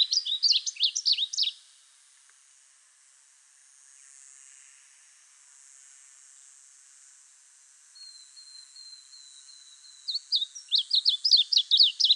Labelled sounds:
Varied Bunting (Passerina versicolor)